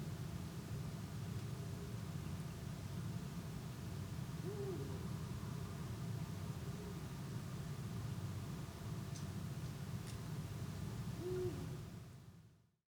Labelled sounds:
Eurasian Eagle-Owl (Bubo bubo)